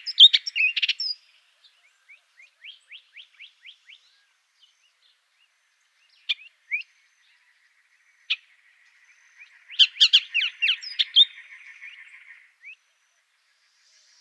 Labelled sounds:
Bullock's Oriole (Icterus bullockii)